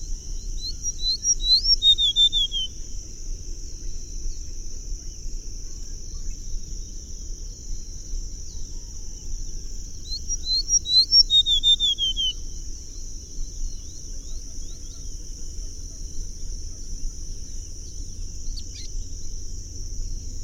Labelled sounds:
Morelet's Seedeater (Sporophila morelleti)
- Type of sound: song